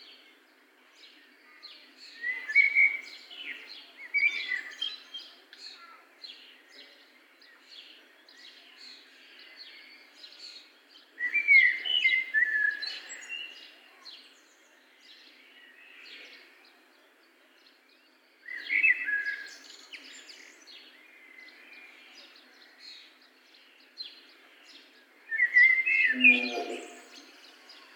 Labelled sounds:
Common Blackbird (Turdus merula)
- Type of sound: song